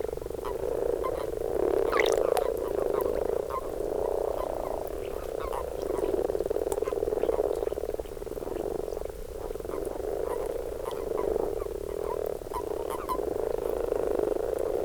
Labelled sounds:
Common Frog (Rana temporaria)
- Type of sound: advertisement call